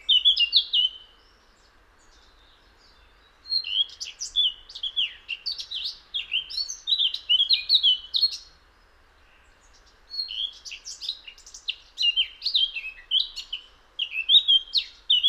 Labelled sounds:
Eurasian Blackcap (Sylvia atricapilla)
- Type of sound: song